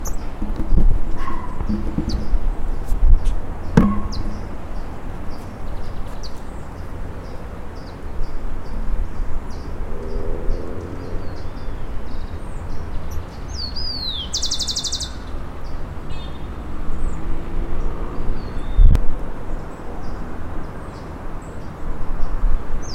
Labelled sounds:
Rufous-collared Sparrow (Zonotrichia capensis)
- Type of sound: song
- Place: Humedal de Cordoba, sector II, Bogotá, Colombia
- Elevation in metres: 2700
- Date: 2017-07-19 08:00
- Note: A male foraging into the tangled vegetation near the wetland. Recording distance was 6 meters